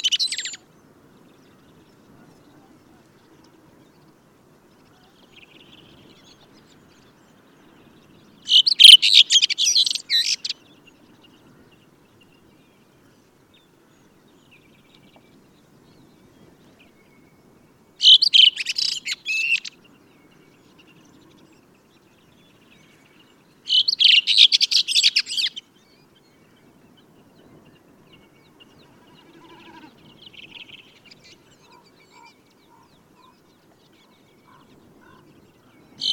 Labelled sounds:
Redwing (Turdus iliacus)
- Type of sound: song